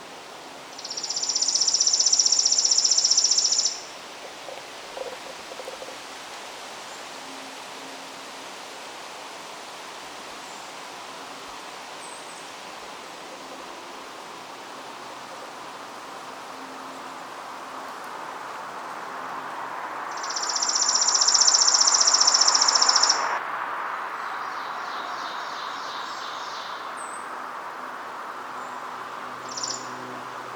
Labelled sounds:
Chipping Sparrow (Spizella passerina)
- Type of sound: song
- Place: Ross Rd (near Orchard Beach), York County, Maine, United States
- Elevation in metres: 10
- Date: 2017-06-07 13:55
- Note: Natural vocalization with lots of car traffic in a deciduous wood lot. At the end of the recording is a very short vocalization of the song. I did not cut it off. It was actually that short